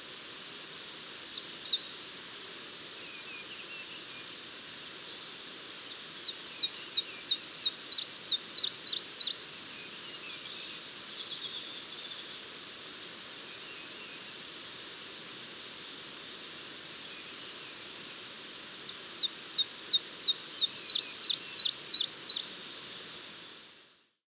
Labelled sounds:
Common Chiffchaff (Phylloscopus collybita)
- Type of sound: song